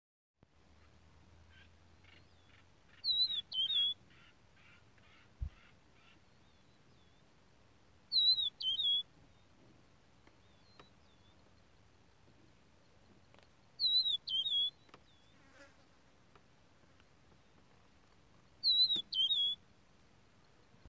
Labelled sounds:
Rufous-naped Lark (Mirafra africana)
- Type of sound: song
- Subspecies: transvaalensis
- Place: Krugersdorp, West Rand, Gauteng, South Africa
- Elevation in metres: 1500
- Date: 2017-10-31 13:37
- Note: Bird sitting on a rock close to the ground calling approximately every 5 seconds with wing clapping at 13 seconds